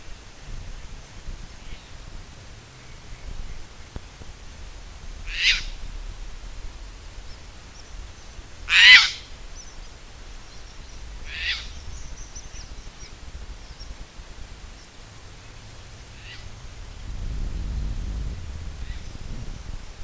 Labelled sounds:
Caspian Tern (Hydroprogne caspia)
- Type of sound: nocturnal flight call
- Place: Delta de l'Ebre, Tarragona, Catalonia, Spain
- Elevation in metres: 0
- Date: 2021-09-21 04:24